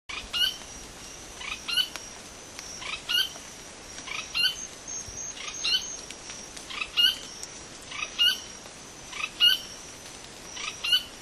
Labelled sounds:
Chestnut-throated Spinetail (Synallaxis cherriei)
- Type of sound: song
- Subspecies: saturata
- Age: adult
- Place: Echarate, La Convención Province, Cusco, Peru
- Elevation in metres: 340
- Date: 2012-02-15 14:00
- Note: Bird observed near bamboo patch